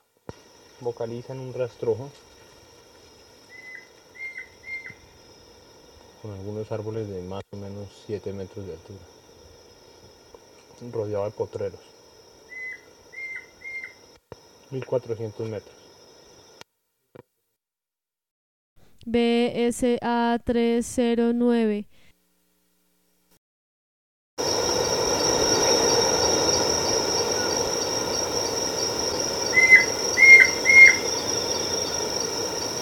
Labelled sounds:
White-bellied Antpitta (Grallaria hypoleuca)